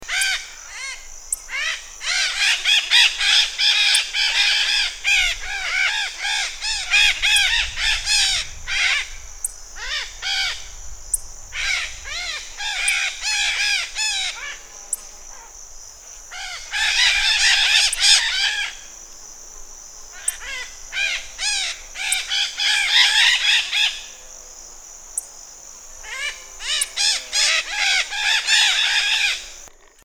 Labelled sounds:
Red-shouldered Macaw (Diopsittaca nobilis)
- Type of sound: canto
- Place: Área 3 - Consultoria Terracal, Guadalupe-PI, Piauí, Brazil
- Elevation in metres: 180
- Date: 2015-03-14 07:40
- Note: remarks:Fotografia; habitat:Cerrado/Caatinga; recorder:Sony PCM-M10; microphone:Sennheiser ME-066; volume setting:5.; weather:Ensolarado